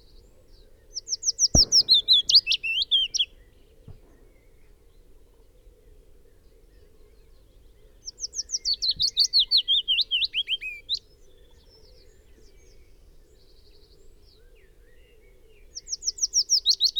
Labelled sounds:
Willow Warbler (Phylloscopus trochilus)
- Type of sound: song